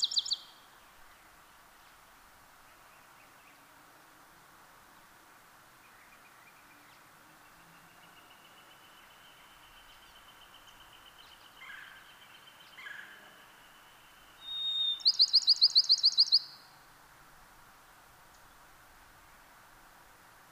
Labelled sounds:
Bachman's Sparrow (Peucaea aestivalis)
- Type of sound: song